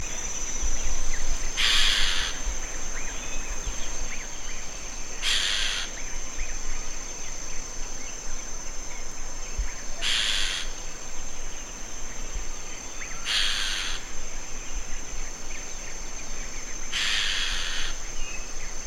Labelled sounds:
Slender-billed Starling (Onychognathus tenuirostris)
- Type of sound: call
- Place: Itombwe Mountains, Kangala Forest, Congo (Democratic Republic)
- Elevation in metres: 2450
- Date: 2012-04-10
- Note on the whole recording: The scolding seemed to be in response to my playing tape of Glaucidium capense. 'Normal' calls interspersed with scolds